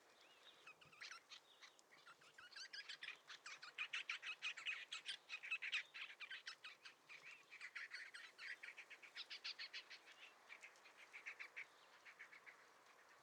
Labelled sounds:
Eurasian Wryneck (Jynx torquilla)
- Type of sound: call, flight call, interaction calls in flight
- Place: La Chaux-du-Dombief, Jura, Bourgogne-Franche-Comté, France
- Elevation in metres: 1000
- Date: 2021-04-17 07:30